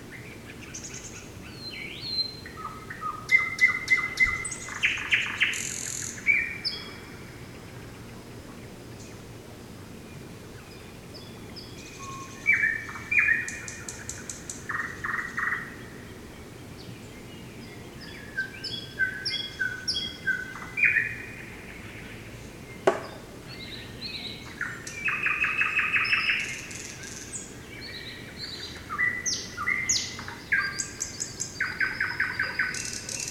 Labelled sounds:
Thrush Nightingale (Luscinia luscinia)
- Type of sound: song